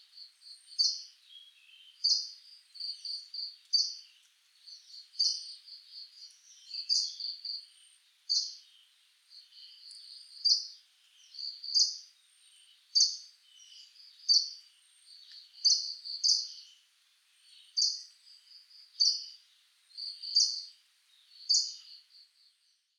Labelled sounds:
Alström's Warbler (Phylloscopus soror)
- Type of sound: call